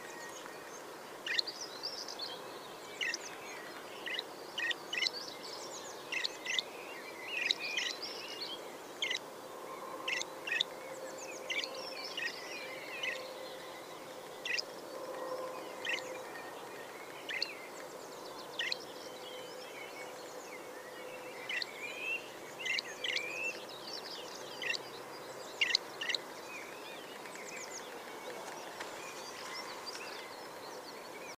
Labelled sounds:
Great Grey Shrike (Lanius excubitor)
- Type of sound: song